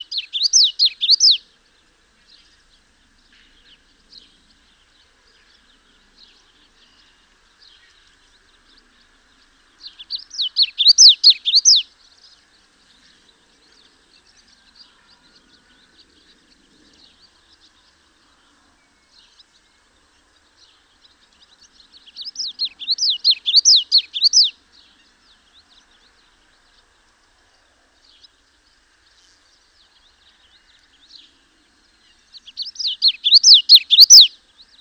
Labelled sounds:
Common Yellowthroat (Geothlypis trichas)
- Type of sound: song
- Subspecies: melanops
- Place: Tláhuac (near Valle de Chalco Solidaridad), Valle de Chalco, Estado de México, Mexico
- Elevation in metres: 2200
- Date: 2018-05-24 10:00